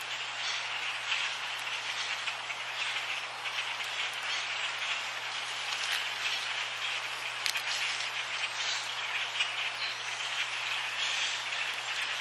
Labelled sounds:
Common Grackle (Quiscalus quiscula)